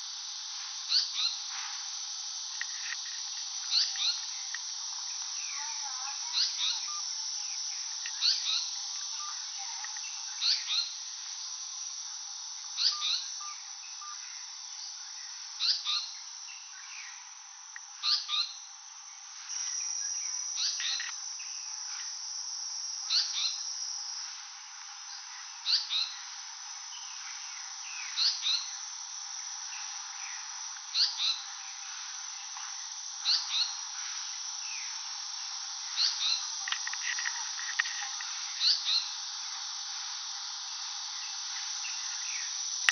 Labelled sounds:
Amur Paradise Flycatcher (Terpsiphone incei)
- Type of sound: call